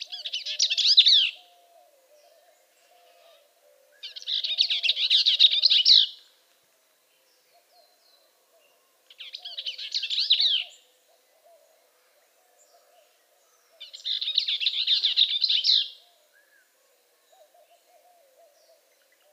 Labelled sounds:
Bell's Vireo (Vireo bellii)
- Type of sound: song